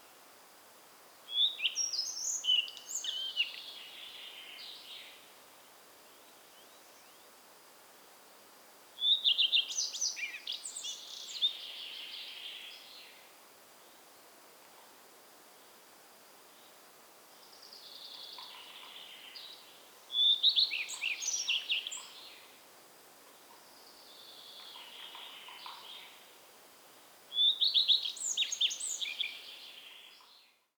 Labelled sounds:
Common Redstart (Phoenicurus phoenicurus)
- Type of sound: song